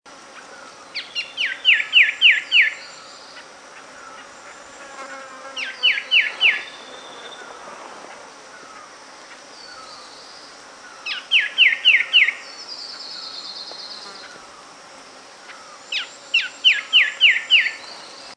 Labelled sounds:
Spot-breasted Parrotbill (Paradoxornis guttaticollis)
- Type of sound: song
- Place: Mindat, Chin State, Myanmar
- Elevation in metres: 2500
- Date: 2018-04-04 10:00